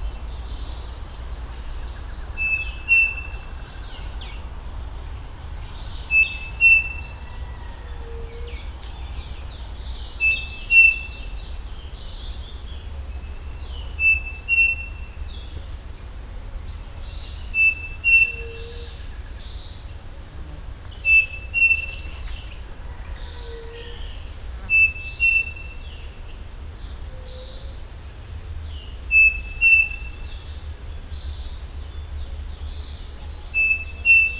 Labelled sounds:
Striped Cuckoo (Tapera naevia)
- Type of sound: song